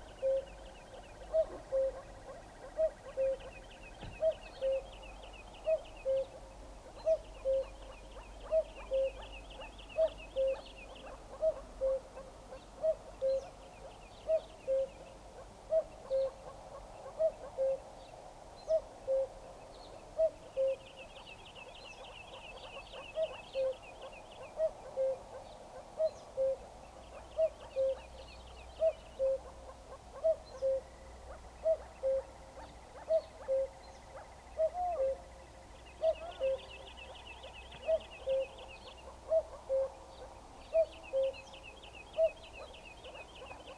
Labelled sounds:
Common Cuckoo (Cuculus canorus)
- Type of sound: song